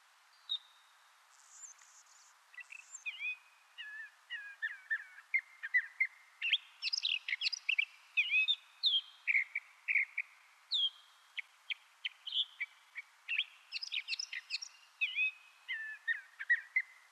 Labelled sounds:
California Thrasher (Toxostoma redivivum)
- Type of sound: song